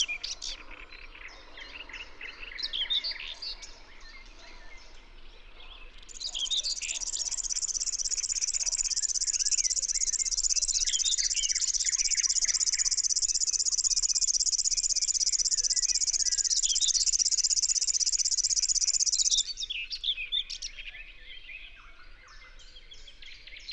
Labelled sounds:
River Warbler (Locustella fluviatilis)
- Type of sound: song